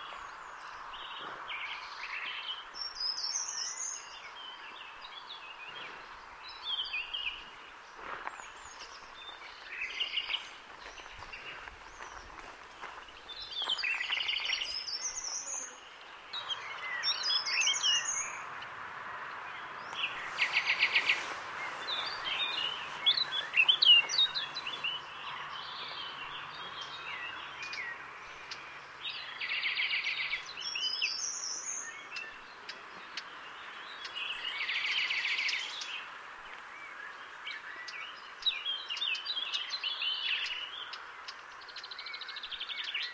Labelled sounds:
Short-toed Treecreeper (Certhia brachydactyla)
- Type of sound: song